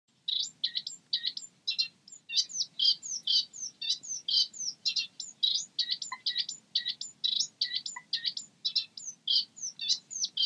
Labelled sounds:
Eurasian Reed Warbler (Acrocephalus scirpaceus)
- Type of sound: song
- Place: Jahara pool reserve, Kuwait
- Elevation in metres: 0
- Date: 2015-03-16 08:30